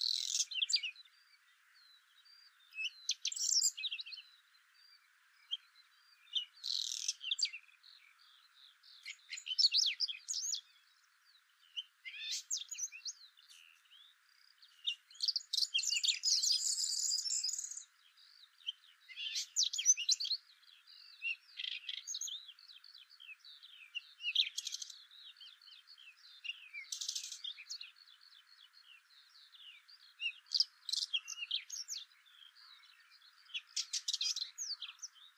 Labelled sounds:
Whinchat (Saxicola rubetra)
- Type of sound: song